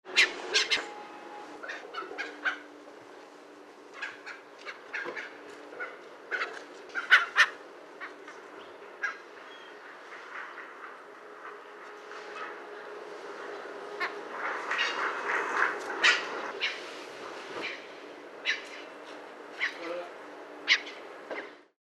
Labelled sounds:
Dolphin Gull (Leucophaeus scoresbii)
- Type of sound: call
- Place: Porvenir, XII Región, Chile
- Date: 2018-12-11 12:00